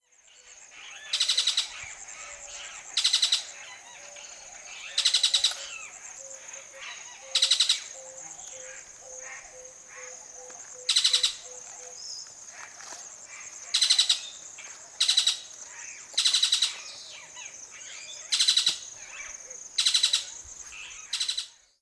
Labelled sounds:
Woodland Kingfisher (Halcyon senegalensis)
- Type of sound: song
- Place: Bani, Niamina East, Janjanbureh, Gambia
- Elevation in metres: 10
- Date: 2023-11-22 12:30